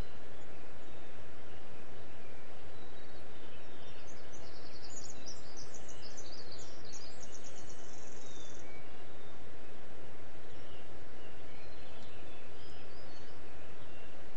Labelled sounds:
Pacific Wren (Troglodytes pacificus)
- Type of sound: song